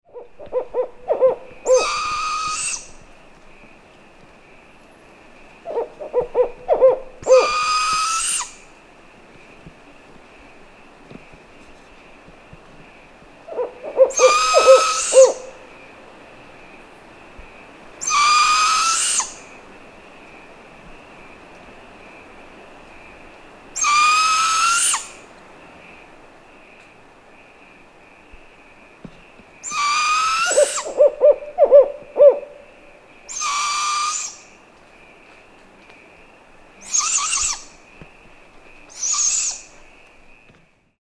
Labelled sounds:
Fulvous Owl (Strix fulvescens)
- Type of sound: call and scream
- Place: Finca Filadelfia (Antigua), Guatemala
- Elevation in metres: 1800
- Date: 2009-10-08 22:00
- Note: pair, I presume male and female